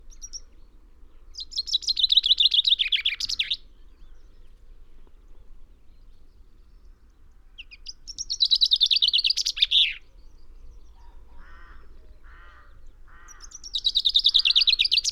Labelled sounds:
Common Chaffinch (Fringilla coelebs)
- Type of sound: song
- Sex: male
- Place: Ryedale District (near Helperthorpe), North Yorkshire, England, United Kingdom
- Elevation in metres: 80
- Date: 2009-03-01 07:45
- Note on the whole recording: Chaffinch song ... not filtered ... parabolic ... bird scarers